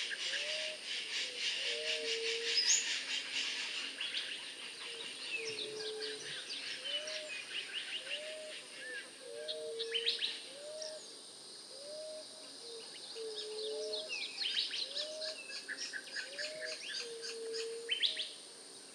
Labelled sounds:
Pacific-slope Flycatcher (Empidonax difficilis)
- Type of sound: call